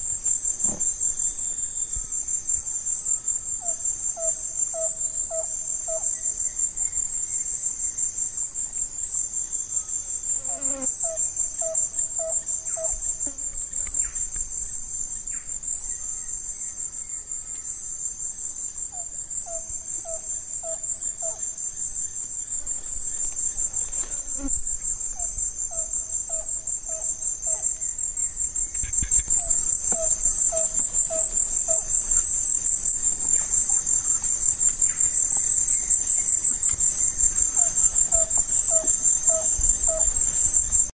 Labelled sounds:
White-lored Antpitta (Hylopezus fulviventris)
- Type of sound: song